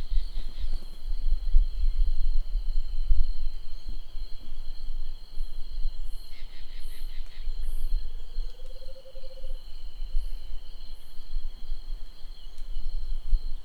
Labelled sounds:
Scaled Antpitta (Grallaria guatimalensis)
- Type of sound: song